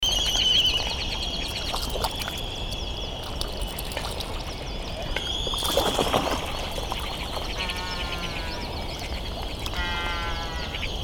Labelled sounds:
Laysan Duck (Anas laysanensis)
- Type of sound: call
- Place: Sand Island Midway Atoll, United States
- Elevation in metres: 10
- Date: 2012-03-18 07:32